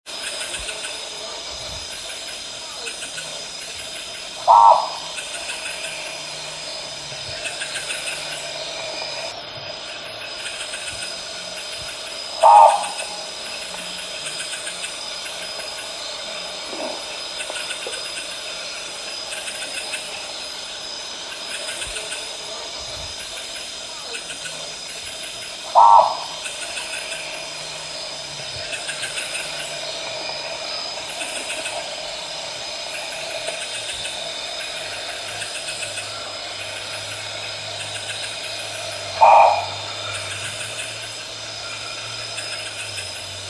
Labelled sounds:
Moluccan Scops Owl (Otus magicus)
- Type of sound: call
- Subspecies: leucospilus
- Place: Kali Batu Putih, Halmahera, Indonesia
- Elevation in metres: 90
- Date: 1989-07-15 21:30